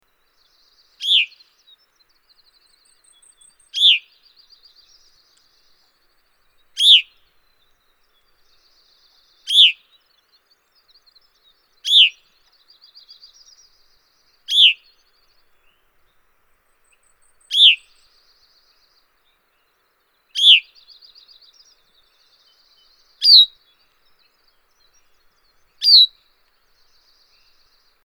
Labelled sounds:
Bicknell's Thrush (Catharus bicknelli)
- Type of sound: call
- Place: Saddleback Mountain, Franklin Co., Maine, United States
- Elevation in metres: 800
- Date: 2011-05-31 05:30